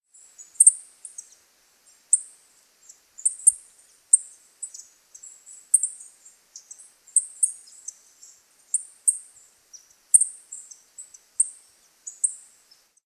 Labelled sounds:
Superciliaried Hemispingus (Thlypopsis superciliaris)
- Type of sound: call
- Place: Manu road high, Peru
- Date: 2009-07-19 15:00
- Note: ID certainty 100%. (Archiv. tape 541 side A track 114 seq. A)